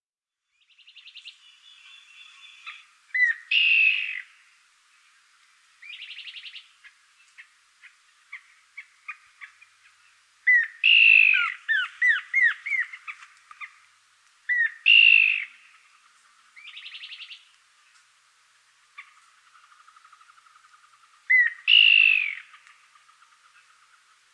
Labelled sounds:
Riparian Antbird (Cercomacroides fuscicauda)
- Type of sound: song
- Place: Manu lowlands, Madre de Dios, Peru
- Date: 2009-07-25 13:00
- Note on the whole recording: ID certainty 100%. (Archiv. tape 544 side A track 131 seq. A)